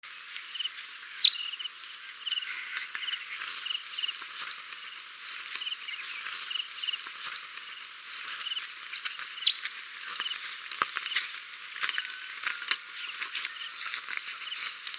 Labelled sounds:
Plain-backed Pipit (Anthus leucophrys)
- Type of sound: flight call, song
- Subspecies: zenkeri
- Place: Gembe Hills, Kenya
- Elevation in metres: 1500
- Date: 2012-02-20 10:30
- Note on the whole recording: Previously thought to be Long-billed Pipit but better match for this species in voice and appearance. This recording closely matches a recording in the Macaulay Library (#23695) of an unidentified pipit in the Taita Hills